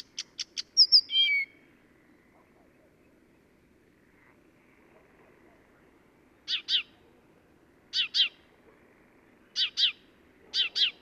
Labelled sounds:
Blyth's Reed Warbler (Acrocephalus dumetorum)
- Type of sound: song